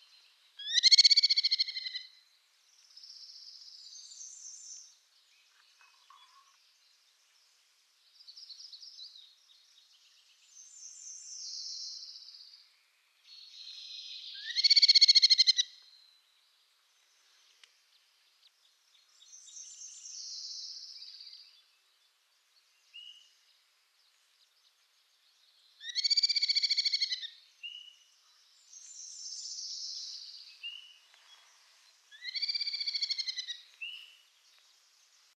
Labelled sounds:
Merlin (Falco columbarius)
- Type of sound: call